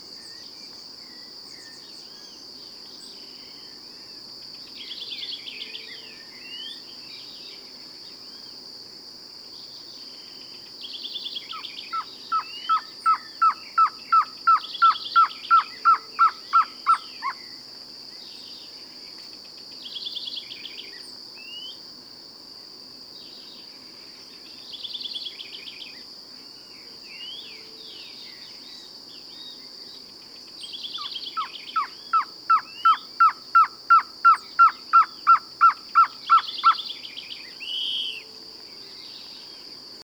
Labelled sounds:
Surucua Trogon (Trogon surrucura)
- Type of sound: song